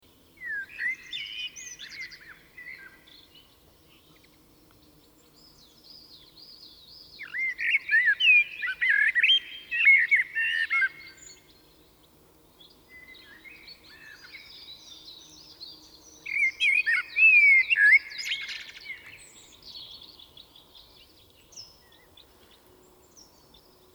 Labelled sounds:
Common Blackbird (Turdus merula)
- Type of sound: song
- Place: Stange, Hedmark, Norway
- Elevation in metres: 150
- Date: 2020-05-02 14:40
- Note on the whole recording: (Background species - Northern Raven wingbeats )